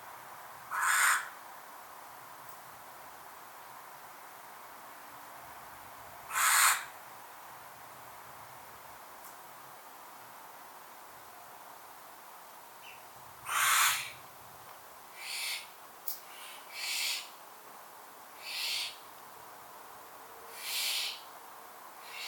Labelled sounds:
Western Barn Owl (Tyto alba)